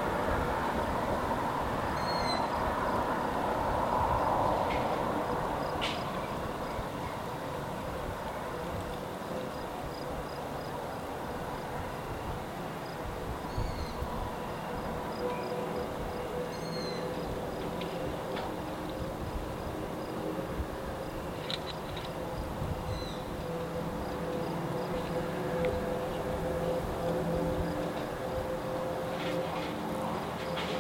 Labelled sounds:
Long-eared Owl (Asio otus)
- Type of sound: begging call